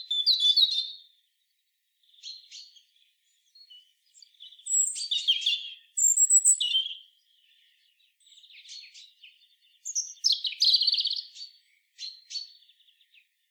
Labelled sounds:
European Robin (Erithacus rubecula)
- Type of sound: song